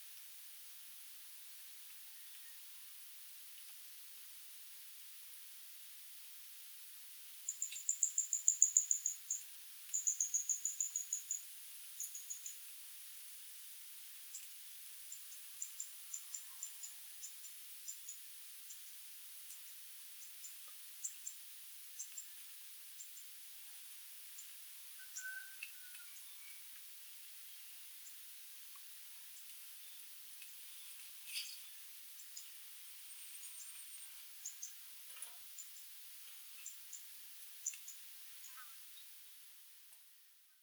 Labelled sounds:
Zitting Cisticola (Cisticola juncidis)
- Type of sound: song